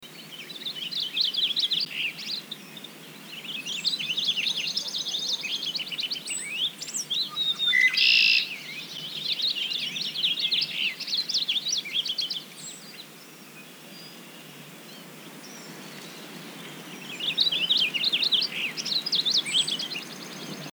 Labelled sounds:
Purple Finch (Haemorhous purpureus)
- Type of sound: song
- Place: Illinois (near Rockton), Winnebago County, Illinois, United States
- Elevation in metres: 260
- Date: 2017-04-14 09:33